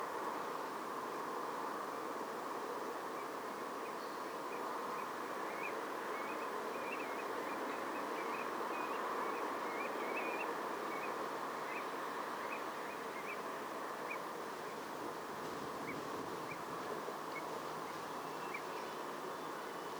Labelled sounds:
Common Ringed Plover (Charadrius hiaticula)
- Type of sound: call
- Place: Great Britain (near Ulverston), Cumbria, England, United Kingdom
- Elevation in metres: 20
- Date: 2022-05-02 21:34